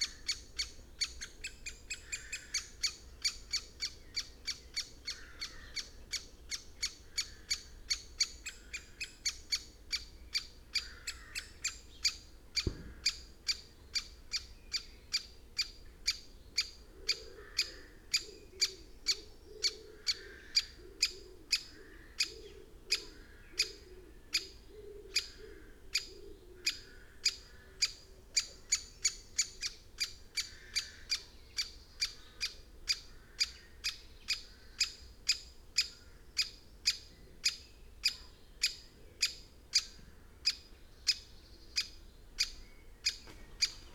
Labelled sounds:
Great Spotted Woodpecker (Dendrocopos major)